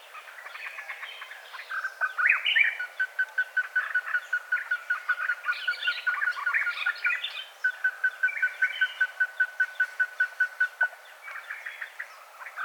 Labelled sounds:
Little Greenbul (Eurillas virens)
- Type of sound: song